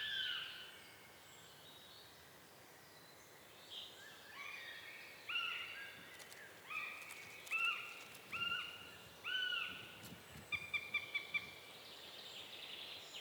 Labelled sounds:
Northern Goshawk (Accipiter gentilis)
- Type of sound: call